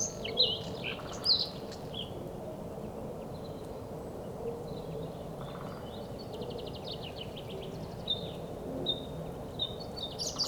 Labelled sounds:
Bluethroat (Luscinia svecica)
- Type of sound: song